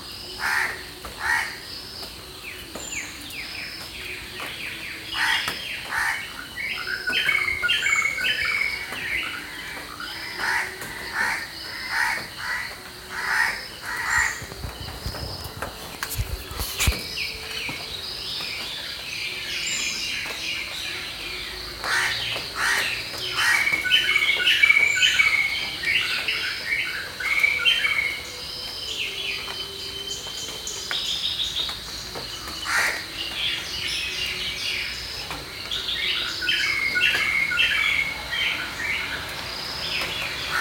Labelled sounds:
Bronzed Drongo (Dicrurus aeneus)